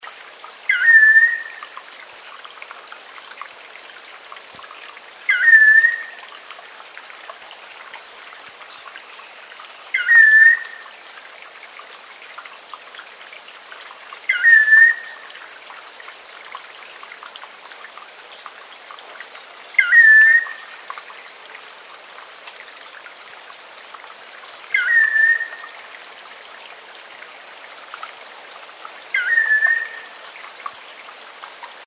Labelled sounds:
Watkins's Antpitta (Grallaria watkinsi)
- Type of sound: call
- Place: Sozoranga, Loja, Ecuador
- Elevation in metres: 1600
- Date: 2001-09-29 18:15
- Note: Certainty: 90%. Not seen